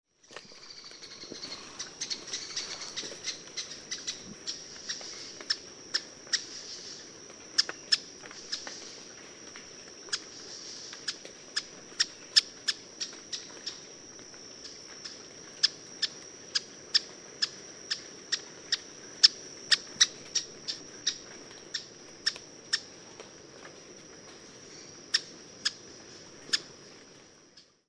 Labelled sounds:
Streaked Fantail (Rhipidura verreauxi)
- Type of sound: call
- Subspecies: rufilateralis
- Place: Vidawa Rainforest Hike, Vidawa, Taveuni, Fiji
- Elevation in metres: 600
- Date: 2012-06-18 09:45
- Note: Calls of a bird that came flying out of the forest to investigate us from close distance. Recording equipment: Telinga Pro 7 stereo dat mic, sound devices 702